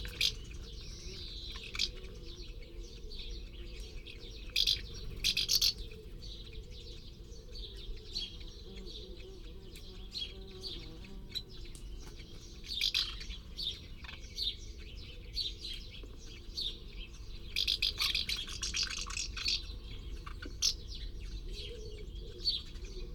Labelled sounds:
Common House Martin (Delichon urbicum)